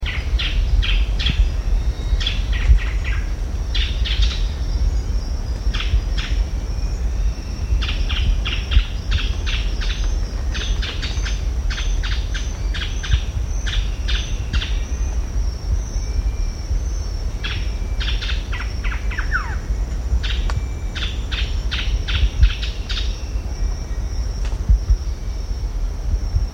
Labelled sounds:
Coraya Wren (Pheugopedius coraya)
- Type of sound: song
- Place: Tiputini Biodiversity Station, Napo, Ecuador
- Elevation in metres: 240
- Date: 1999-08-11 09:30